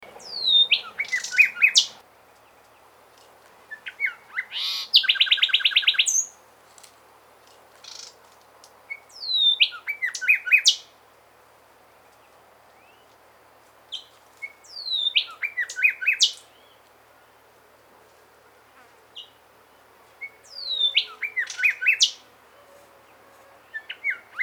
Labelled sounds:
Sinaloa Wren (Thryophilus sinaloa)
- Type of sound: song
- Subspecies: sinaloa
- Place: Chacalilla, San Blas, Nayarit, Mexico
- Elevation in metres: 10
- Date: 2015-04-09 16:39